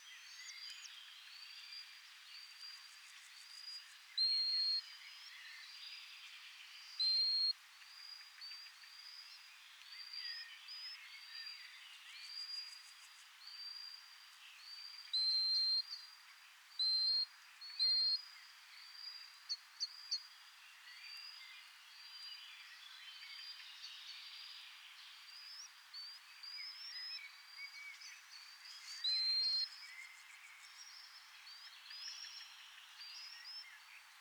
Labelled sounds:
Common Sandpiper (Actitis hypoleucos)